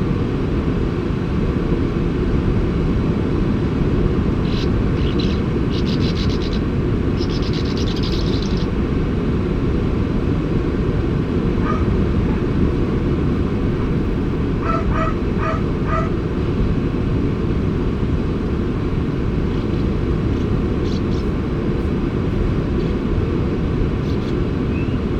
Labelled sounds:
Sand Martin (Riparia riparia)